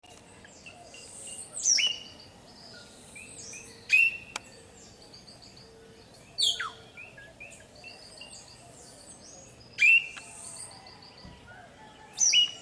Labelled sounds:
Pearly-eyed Thrasher (Margarops fuscatus)
- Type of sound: song
- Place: cidra, Puerto Rico
- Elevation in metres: 500
- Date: 2009-05-02
- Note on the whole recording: urb sabanera Extract from a video of enerediedo on youtube